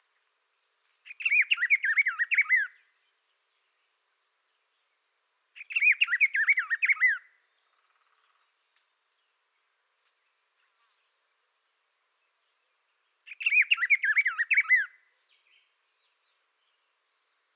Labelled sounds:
Rufous-browed Peppershrike (Cyclarhis gujanensis)
- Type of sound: song
- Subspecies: insularis
- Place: S of Cozumel town, Cozumel Is., Quintana Roo, Mexico
- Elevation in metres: 10
- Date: 2016-08-11 16:00